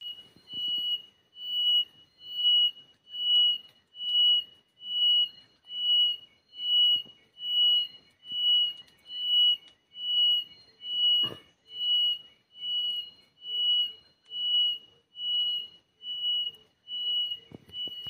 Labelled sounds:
Black-faced Rufous Warbler (Bathmocercus rufus)
- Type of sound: song
- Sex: male
- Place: Minziro Forest Reserve, Missenyi, Kagera Region, Tanzania
- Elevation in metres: 1300
- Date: 2023-03-19 13:36